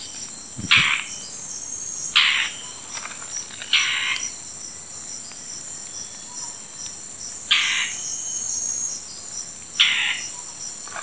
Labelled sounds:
Buff-throated Foliage-gleaner (Automolus ochrolaemus)
- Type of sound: call
- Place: Cueva Del Condor, Doradal, Antioquia, Colombia
- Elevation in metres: 600
- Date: 2019-08-08 17:49